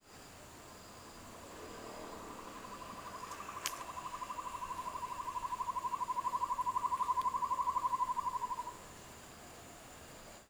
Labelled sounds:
Asian Barred Owlet (Glaucidium cuculoides)
- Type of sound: song
- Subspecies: bruegeli
- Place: Chiang Dao resorts, Thailand
- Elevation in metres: 460
- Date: 2016-02-25 18:20